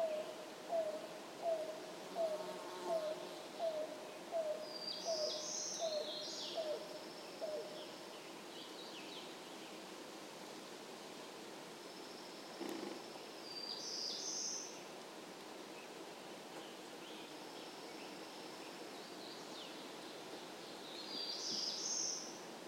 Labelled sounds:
Yellow-billed Cuckoo (Coccyzus americanus)
- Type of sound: song